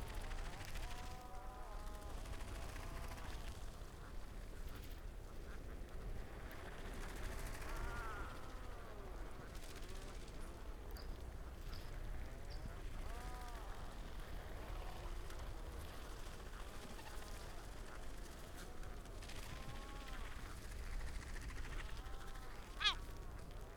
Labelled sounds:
Atlantic Puffin (Fratercula arctica)
- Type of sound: call